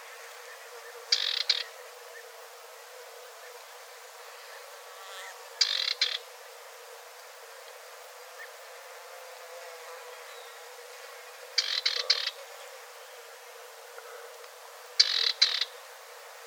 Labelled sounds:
Western Orphean Warbler (Curruca hortensis)
- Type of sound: call
- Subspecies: hortensis
- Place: Aguaviva de la Vega, Soria, Castilla y León, Spain
- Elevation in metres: 950
- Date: 2020-08-09 08:00